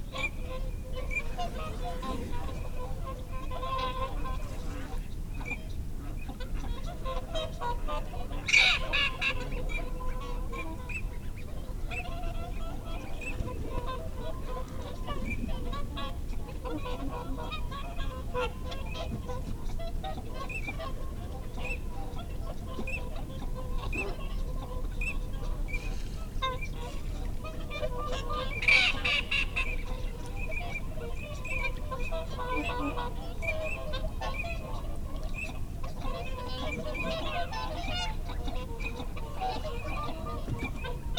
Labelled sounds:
Whooper Swan (Cygnus cygnus)